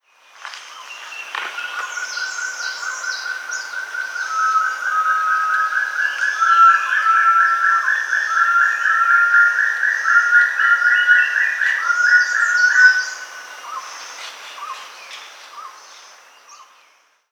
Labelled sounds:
Rufous-throated Partridge (Arborophila rufogularis)
- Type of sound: duet, song
- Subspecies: tickelli
- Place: Doi Lang West Slope, Doi Pha Hom Pok National Park, Fang, Chiang Mai, Thailand
- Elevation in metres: 1600
- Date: 2023-04-12 11:06